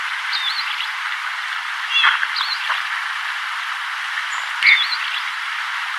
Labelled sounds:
Sulphur-bellied Flycatcher (Myiodynastes luteiventris)
- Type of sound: song
- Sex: male
- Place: Puente San Nicolas, Carretera 16-La Colorada a Yécora, Sonora, Mexico
- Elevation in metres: 650
- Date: 2015-08-15 13:30
- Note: Clipped from same recording as Yellow-breasted Chat XC292298. Riparian vegetation along river surrounded by tropical deciduous forest. Amplification, low and high pass filters used in Audacity